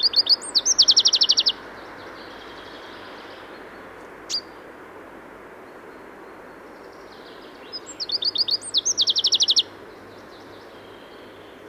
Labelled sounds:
Common Chaffinch (Fringilla coelebs)